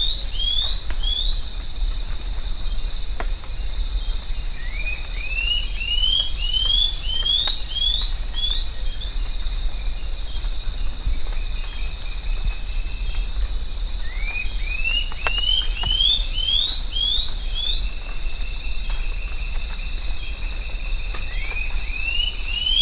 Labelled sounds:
Common Scale-backed Antbird (Willisornis poecilinotus)
- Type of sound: song